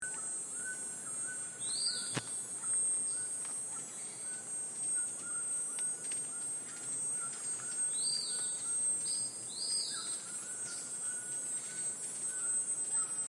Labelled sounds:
Double-toothed Kite (Harpagus bidentatus)
- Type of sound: song
- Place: Cristalino Jungle Lodge, MT, Brazil
- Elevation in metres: 260
- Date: 2011-10-16 09:35
- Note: Wind noise filtered below 100Hz. Typical songtype. Along the Haffer trail. Habitat is primary terra firme forest